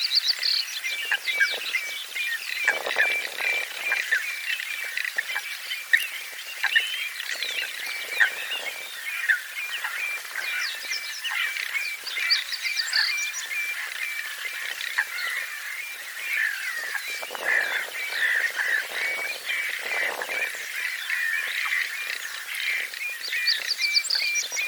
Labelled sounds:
Garganey (Spatula querquedula)
- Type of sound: song